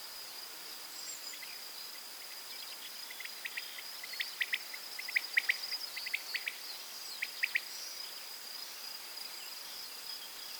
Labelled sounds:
Common Quail (Coturnix coturnix)
- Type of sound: call